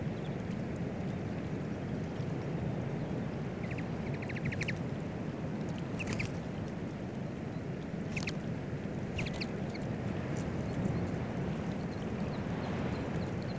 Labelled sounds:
Common Linnet (Linaria cannabina)
- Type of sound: call, song
- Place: Ballyvoge, Cork, County Cork, Ireland
- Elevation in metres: 50
- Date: 2022-04-16 07:30